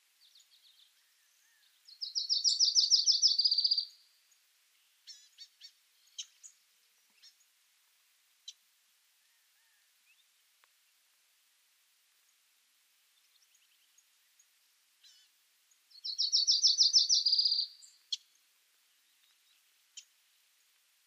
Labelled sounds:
Lucy's Warbler (Leiothlypis luciae)
- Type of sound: song